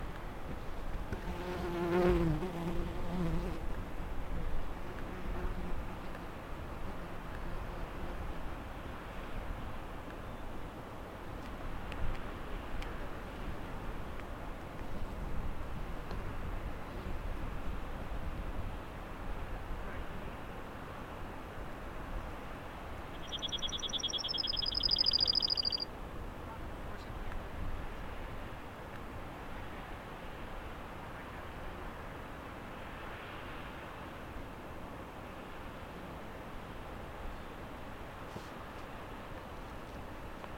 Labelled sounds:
Brewer's Sparrow (Spizella breweri)
- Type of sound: song
- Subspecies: taverneri
- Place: Piegan Pass GNP, Glacier County, Montana, United States
- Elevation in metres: 2300
- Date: 2015-07-02 16:06